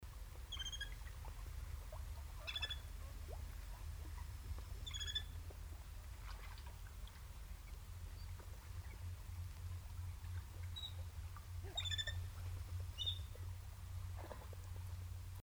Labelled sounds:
Little Grebe (Tachybaptus ruficollis)
- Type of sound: call
- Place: Paraje Natural Brazo del Este del Guadalquivir, Spain
- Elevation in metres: 0
- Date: 2017-12-21
- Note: grabado a la orilla de una charca flanqueada por una densa pared de juncos